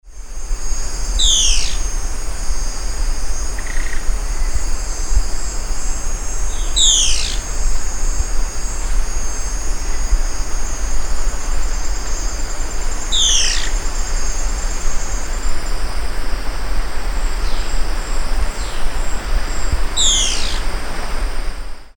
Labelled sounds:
Black-spotted Bare-eye (Phlegopsis nigromaculata)
- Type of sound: call
- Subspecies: nigromaculata
- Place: Madre Selva, Loreto, Peru
- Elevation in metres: 100
- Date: 2009-05-02 14:40
- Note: At antswarm